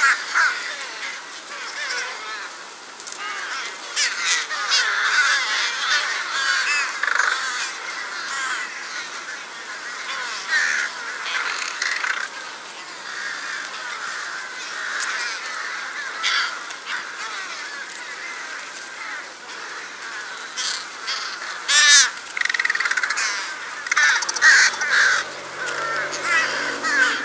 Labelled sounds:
American Crow (Corvus brachyrhynchos)
- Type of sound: call